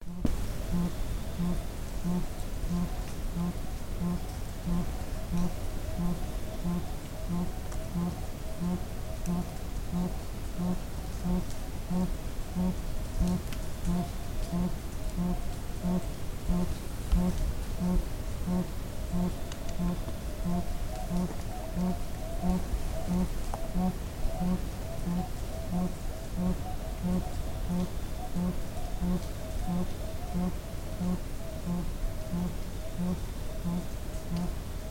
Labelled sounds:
Blakiston's Fish Owl (Bubo blakistoni)
- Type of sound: song
- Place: Oketo-chō, Tokoro-gun, Hokkaidō, Japan
- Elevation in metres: 500
- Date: 2018-05-20 19:30
- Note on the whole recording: Same bird ? XC424476 In a forest pine near a stream